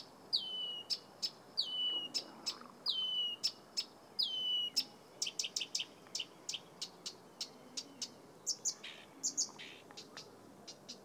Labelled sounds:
Blyth's Reed Warbler (Acrocephalus dumetorum)
- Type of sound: song